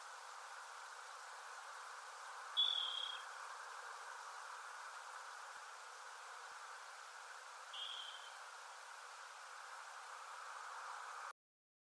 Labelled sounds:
Water Rail (Rallus aquaticus)
- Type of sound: nocturnal flight call
- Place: Heilbronn (near Leingarten), Stuttgart, Baden-Württemberg, Germany
- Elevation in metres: 170
- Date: 2022-04-09 01:00